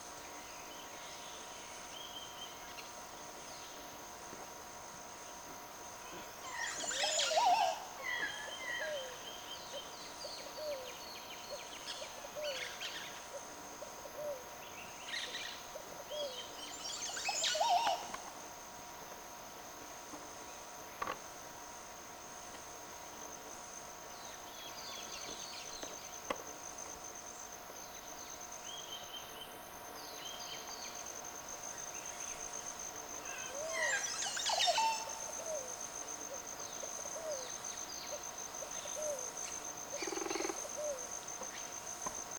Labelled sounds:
Red-billed Pigeon (Patagioenas flavirostris)
- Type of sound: song